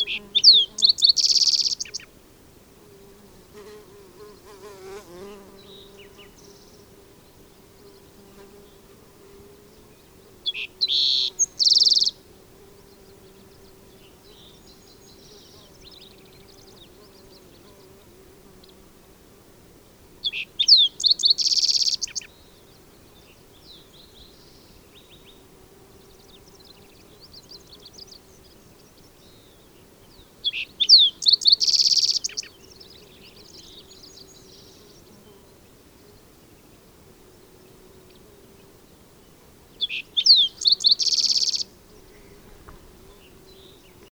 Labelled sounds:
Green-tailed Towhee (Pipilo chlorurus)
- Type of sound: song